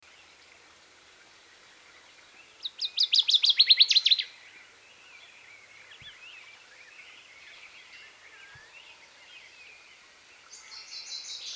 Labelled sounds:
Northern Waterthrush (Parkesia noveboracensis)
- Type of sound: song
- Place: Wild River State Park, Chisago County, Minnesota, United States
- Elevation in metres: 260
- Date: 2014-05-10 06:03
- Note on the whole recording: 5 widely-spaced songs from dense vegetation along swollen riverbank. A second waterthrush is singing from across the trail in flooded woodland. Light filtering of low frequencies. Recorded with Olympus LS-10S and parabolic reflector